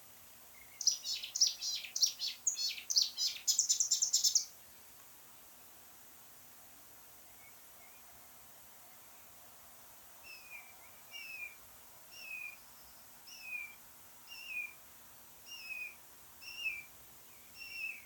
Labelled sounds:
Marsh Warbler (Acrocephalus palustris)
- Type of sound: song